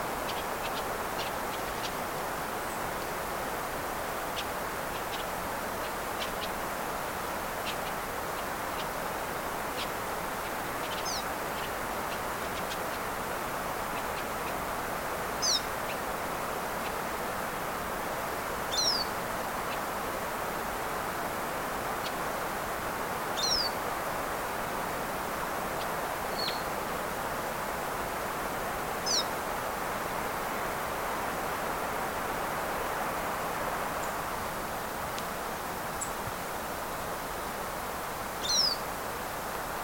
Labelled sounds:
Hooded Siskin (Spinus magellanicus)